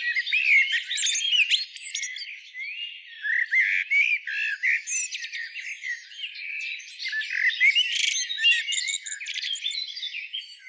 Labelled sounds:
Common Blackbird (Turdus merula)
- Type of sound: song